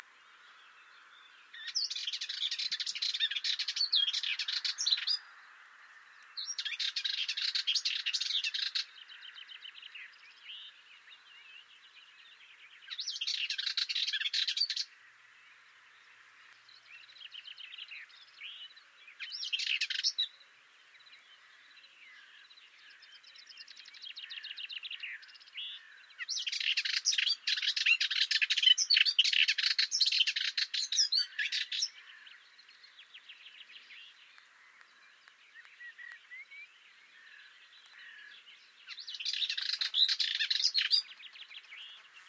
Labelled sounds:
Melodious Warbler (Hippolais polyglotta)
- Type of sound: song
- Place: Verona, Verona, Veneto, Italy
- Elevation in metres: 340
- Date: 2014-04-26 07:00